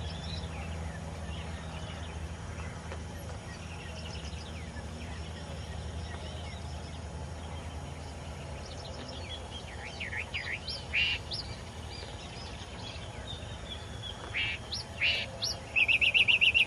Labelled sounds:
Chalk-browed Mockingbird (Mimus saturninus)
- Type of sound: song